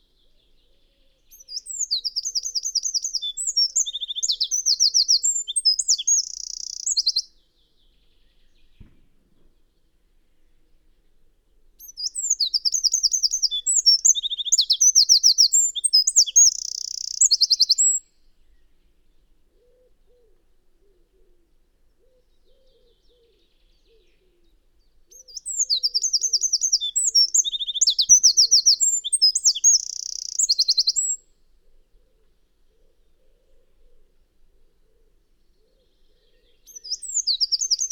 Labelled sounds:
Eurasian Wren (Troglodytes troglodytes)
- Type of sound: song